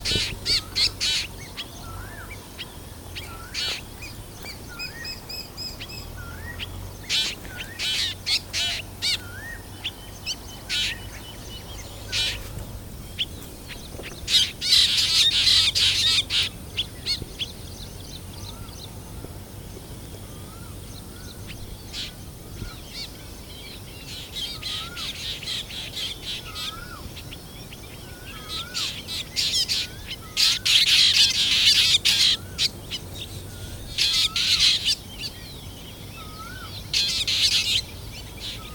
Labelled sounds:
Black Drongo (Dicrurus macrocercus)
- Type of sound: call
- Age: adult
- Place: Springdale lake, Tirupati, Chittoor, Andhra Pradesh, India
- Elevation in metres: 120
- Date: 2020-05-29 07:30